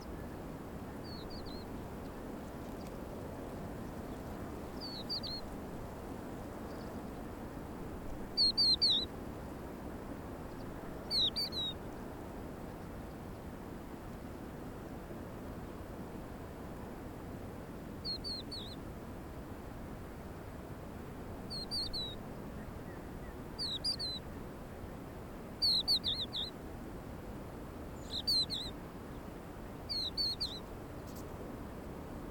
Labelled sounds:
Crested Lark (Galerida cristata)
- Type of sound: call
- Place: Besh Barmag, Azerbaijan
- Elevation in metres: -10
- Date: 2018-09-29 14:30